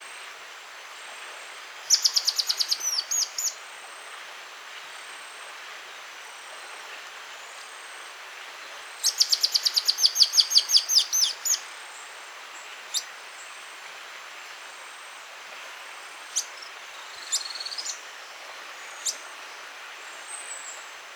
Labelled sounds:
Antioquia Bristle Tyrant (Pogonotriccus lanyoni)
- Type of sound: call, song
- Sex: male
- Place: Rio Claro reserve, San Francisco, Antioquia, Colombia
- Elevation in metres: 320
- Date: 2015-04-11 07:30
- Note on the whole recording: Adult male singing at the nest site. Female was nest building at the moment. Song is by the male but some of the short contact calls seem to be given by the female too. Also an excitement "trill" at 0:30. Nest was 2m next to the river along the entrance road in the reserve